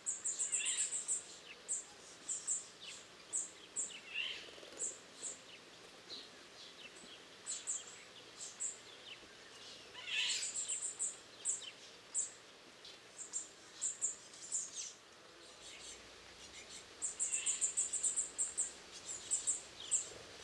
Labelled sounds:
Hawfinch (Coccothraustes coccothraustes)
- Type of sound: alarm call